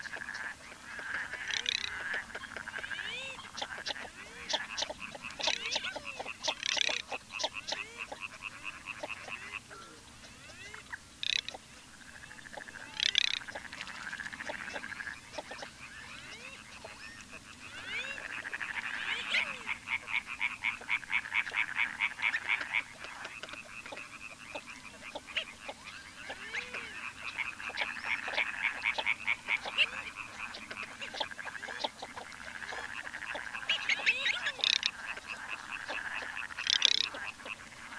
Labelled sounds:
Garganey (Spatula querquedula)
- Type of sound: song
- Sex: female, male
- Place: Le Plessis-Lastelle, Manche, Normandie, France
- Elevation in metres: 0
- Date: 2018-04-26 22:59